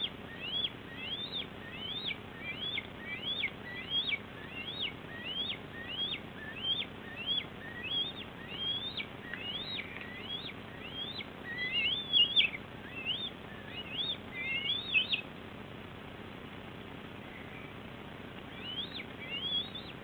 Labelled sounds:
Crested Honey Buzzard (Pernis ptilorhynchus)
- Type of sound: begging call